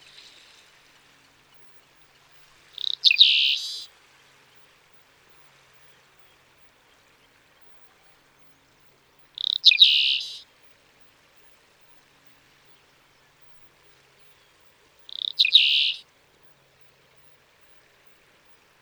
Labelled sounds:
Seaside Sparrow (Ammospiza maritima)
- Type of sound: song